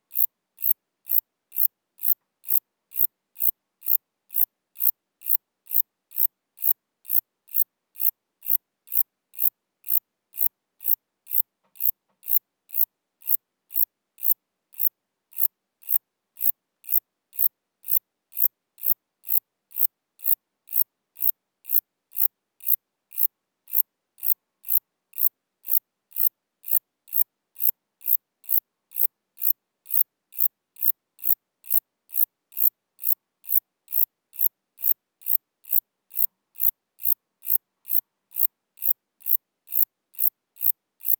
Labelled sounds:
Basque Bush-cricket (Zeuneriana abbreviata)
- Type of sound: calling song